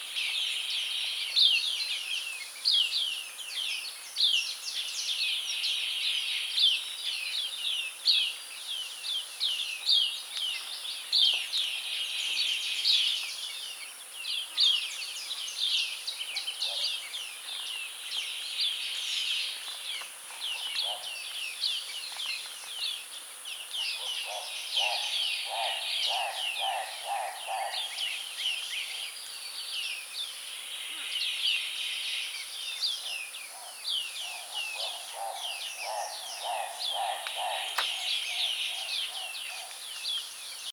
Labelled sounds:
Broad-ringed White-eye (Zosterops eurycricotus)
- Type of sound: call